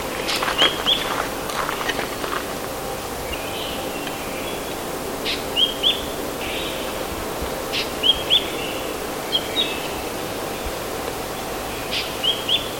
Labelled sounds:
Ashy Drongo (Dicrurus leucophaeus)
- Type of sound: call
- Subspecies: hopwoodi
- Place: Nam Kading, Laos
- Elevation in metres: 500
- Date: 2015-02-02 09:00